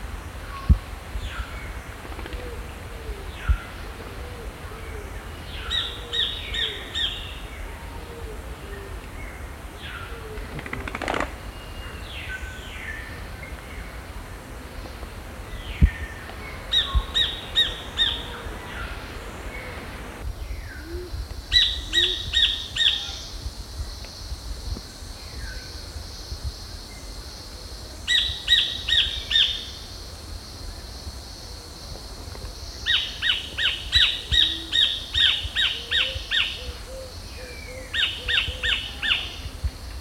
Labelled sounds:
Melanesian Kingfisher (Todiramphus tristrami)
- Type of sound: song